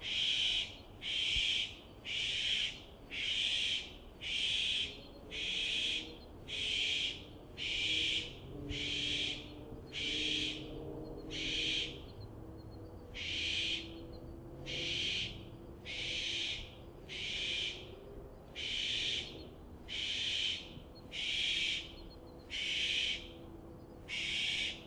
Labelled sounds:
Australian Masked Owl (Tyto novaehollandiae)